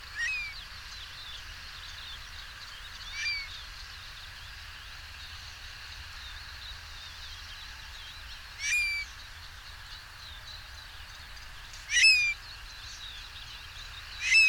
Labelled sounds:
Eurasian Stone-curlew (Burhinus oedicnemus)
- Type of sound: call, flight call
- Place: Kibbutz Ein Hamifratz Fish ponds, Israel
- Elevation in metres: 0
- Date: 2019-04-08 10:30